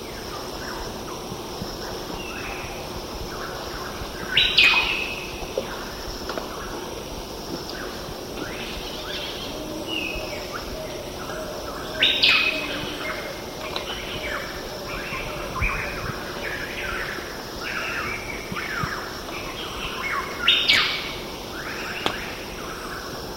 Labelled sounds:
Black-sided Robin (Poecilodryas hypoleuca)
- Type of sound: song